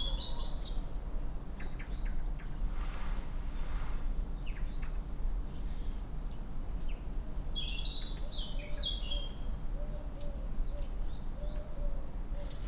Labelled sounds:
Long-tailed Tit (Aegithalos caudatus)
- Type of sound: call